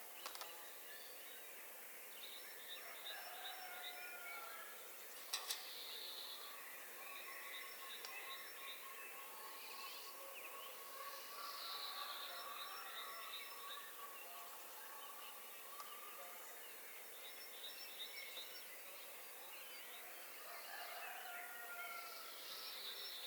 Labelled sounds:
Common Blackbird (Turdus merula)